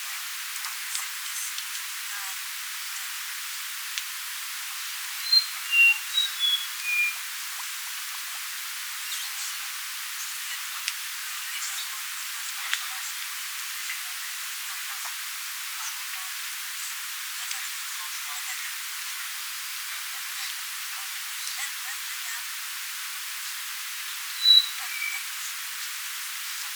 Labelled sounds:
Brown-throated Wattle-eye (Platysteira cyanea)
- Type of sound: song